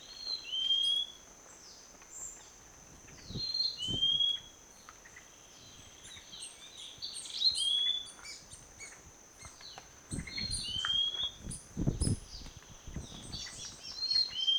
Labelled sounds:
Tawny-crowned Greenlet (Tunchiornis ochraceiceps)
- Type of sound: call
- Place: San Lorenzo, Tarrazu, San José, Costa Rica
- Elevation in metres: 600
- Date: 2020-05-09 11:30